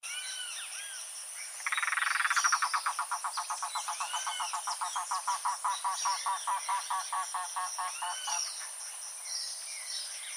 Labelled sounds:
Dark-billed Cuckoo (Coccyzus melacoryphus)
- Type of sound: call
- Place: Reserva Ecológica de Guapi Açu (REGUA), RJ, Brazil
- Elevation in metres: 30
- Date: 2015-11-08 11:00